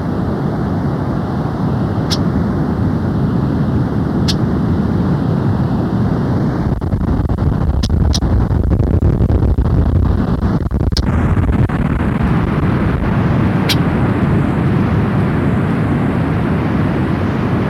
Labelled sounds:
Bokikokiko (Acrocephalus aequinoctialis)
- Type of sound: song